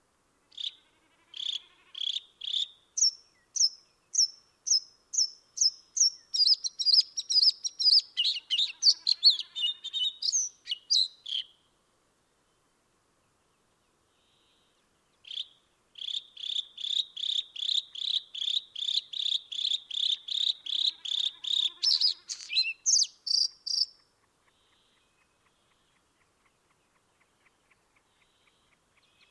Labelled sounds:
Bluethroat (Luscinia svecica)
- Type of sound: song